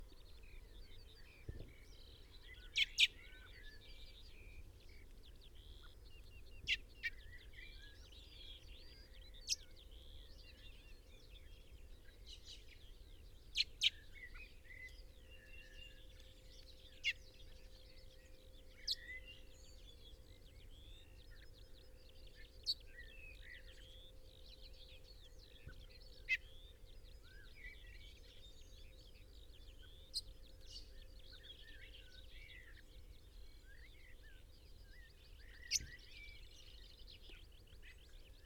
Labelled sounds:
Common Blackbird (Turdus merula)
- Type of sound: call
- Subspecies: merula
- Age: juvenile
- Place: Ryedale District, (near Helperthorpe), North Yorkshire, England, United Kingdom
- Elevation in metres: 80
- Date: 2019-06-22 08:30